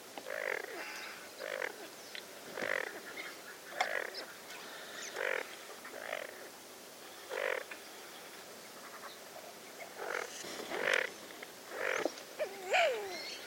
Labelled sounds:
Greater Scaup (Aythya marila)
- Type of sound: call
- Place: Fjellbygda, Balsfjord, Troms, Norway
- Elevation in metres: 120
- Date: 2014-08-31 16:30
- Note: Zoom H6 Telinga stereo mic